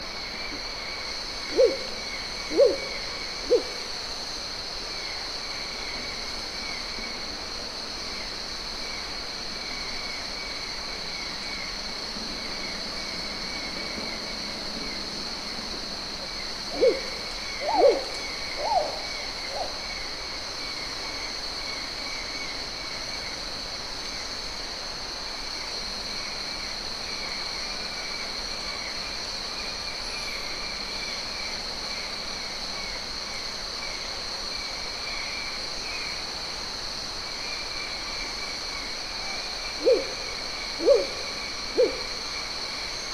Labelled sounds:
Mottled Owl (Strix virgata)
- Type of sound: song
- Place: Palenque ruins, Chiapas, Mexico
- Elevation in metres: 50
- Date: 2003-04-08 06:00
- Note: ID certainty 100%. (Archiv. tape 162 side A track 23 seq. A)